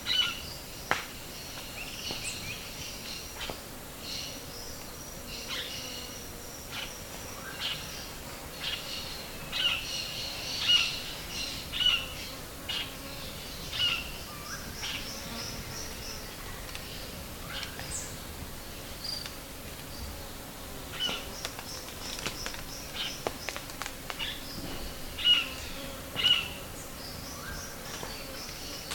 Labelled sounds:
Scarlet-shouldered Parrotlet (Touit huetii)